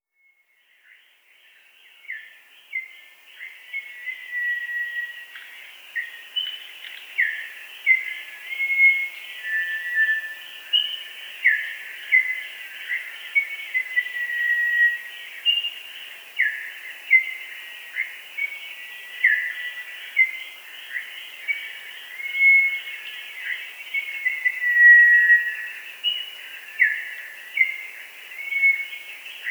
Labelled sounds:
Brown Illadopsis (Illadopsis fulvescens)
- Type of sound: song
- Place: Gola Rainforest NP, Sierra Leone
- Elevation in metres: 280
- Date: 2023-02-05 08:01